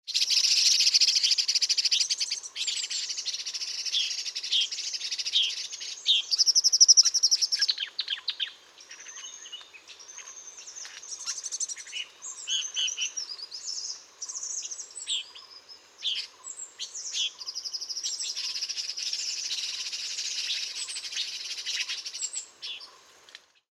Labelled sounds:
Blue-winged Minla (Actinodura cyanouroptera)
- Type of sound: call
- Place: Old road area. Fraser's Hill (Bukit Fraser), Pahang, Malaysia
- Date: 2014-05-27 16:00
- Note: Calls of several birds in a mixed flock